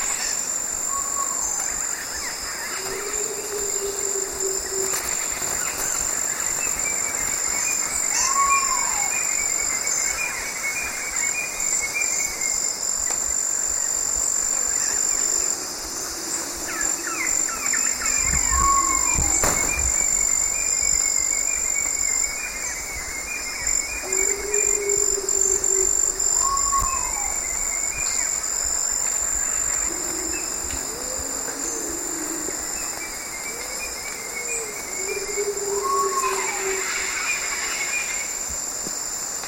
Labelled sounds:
Northern Golden Bulbul (Hypsipetes longirostris)
- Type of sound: song